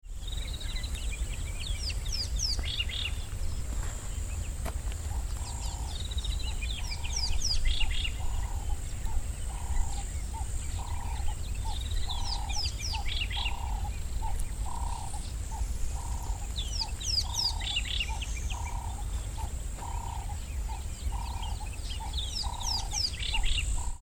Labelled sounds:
Rattling Cisticola (Cisticola chiniana)
- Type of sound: song
- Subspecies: chiniana
- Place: Zaagkuildrift, NW Province, South Africa
- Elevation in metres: 1200
- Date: 2007-10-20 10:45